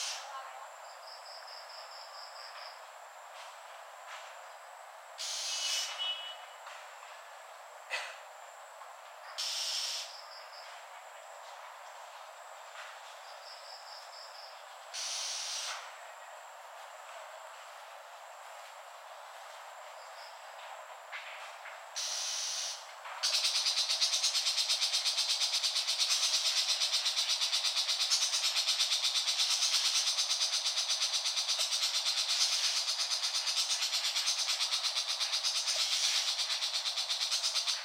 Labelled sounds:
Tiger Shrike (Lanius tigrinus)
- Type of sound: call, song
- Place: Yangon, Yangon Region, Myanmar
- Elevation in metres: 30
- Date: 2012-11-26 18:30
- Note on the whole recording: Recording begins with Oriental Magpie-Robin; Tiger Shrike call starts at 0:45. Birds called each evening in garden at nightfall, the Tiger Shrike seasonally during migration